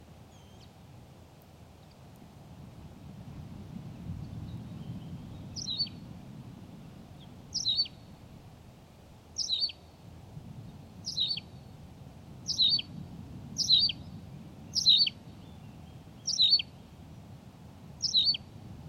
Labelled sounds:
Tawny Pipit (Anthus campestris)
- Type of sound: song
- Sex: male
- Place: La Faute-sur-Mer, Vendée, Pays de la Loire, France
- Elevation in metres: 10
- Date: 2020-06-07 09:30
- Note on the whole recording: Habitat : grey dune. Same bird as XC587552